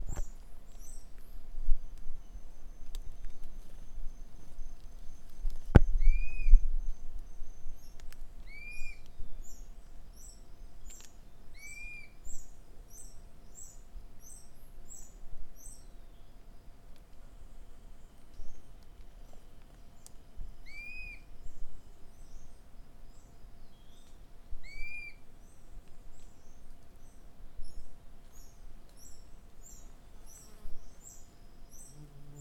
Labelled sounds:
Dusky-capped Flycatcher (Myiarchus tuberculifer)
- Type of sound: call
- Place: RNA Arrierito Antioqueño, Anorí, Antioquia, Colombia
- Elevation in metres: 1800
- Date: 2017-04-06 10:30